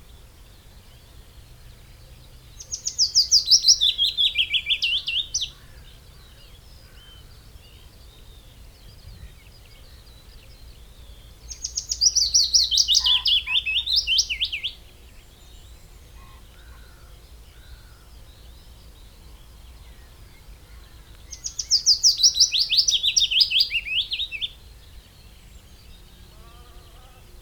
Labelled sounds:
Willow Warbler (Phylloscopus trochilus)
- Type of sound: song